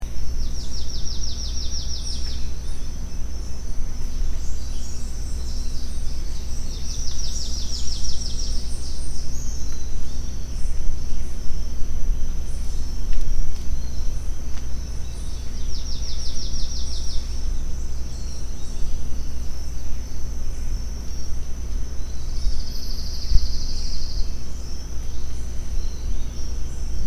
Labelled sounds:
Tooth-billed Wren (Odontorchilus cinereus)
- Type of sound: song
- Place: Cristalino Jungle Lodge, MT, Brazil
- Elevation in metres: 260
- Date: 2018-08-09 06:00